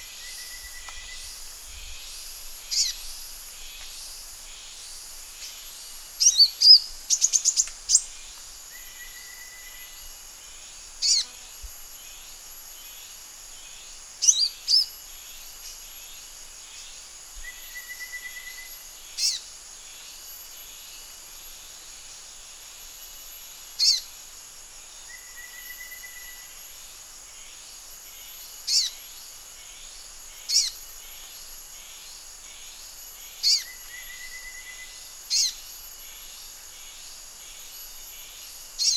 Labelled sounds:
Van Hasselt's Sunbird (Leptocoma brasiliana)
- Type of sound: call
- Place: Ulu Segama, Sabah, Borneo, Malaysia
- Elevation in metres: 300